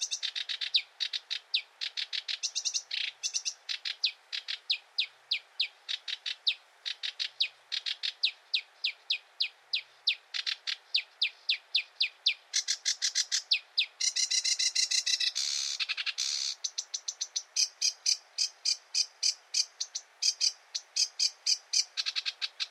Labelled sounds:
Sedge Warbler (Acrocephalus schoenobaenus)
- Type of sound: song